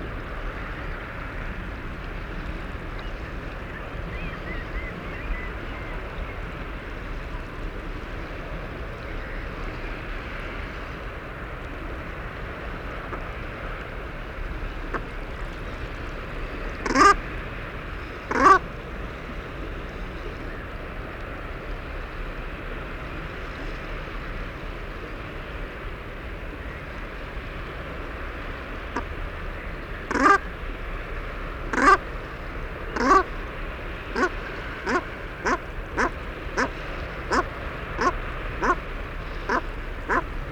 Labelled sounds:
Brant Goose (Branta bernicla)
- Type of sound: call